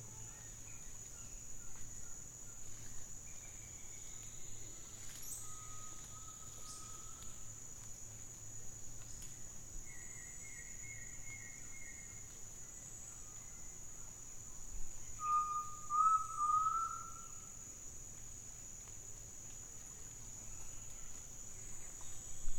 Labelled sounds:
Undulated Tinamou (Crypturellus undulatus)
- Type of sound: song